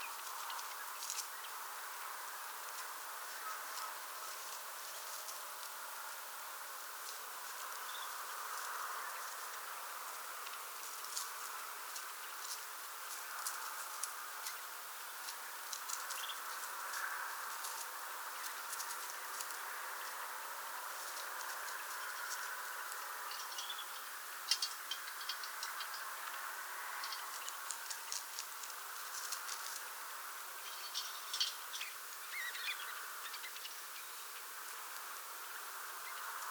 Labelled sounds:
Snow Bunting (Plectrophenax nivalis)